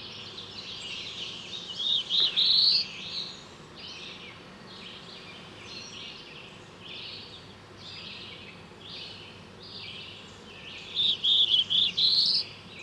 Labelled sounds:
Black-throated Blue Warbler (Setophaga caerulescens)
- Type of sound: song